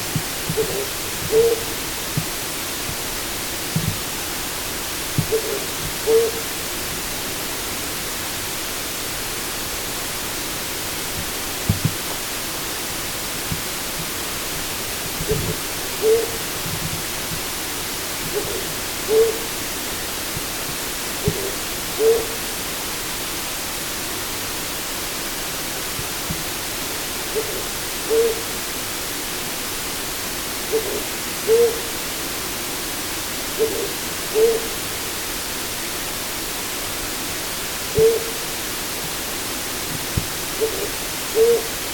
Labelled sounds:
Flammulated Owl (Psiloscops flammeolus)
- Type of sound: song